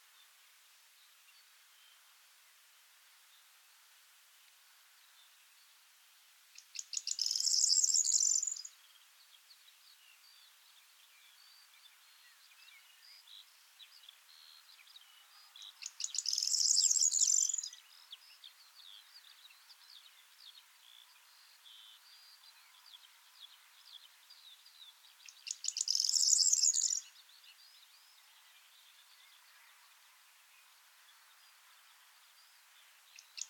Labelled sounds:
Corn Bunting (Emberiza calandra)
- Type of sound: song